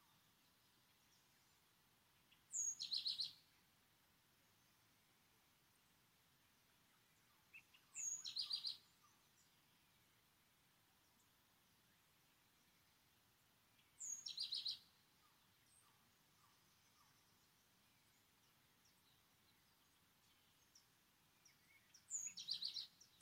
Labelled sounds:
Spotted Towhee (Pipilo maculatus)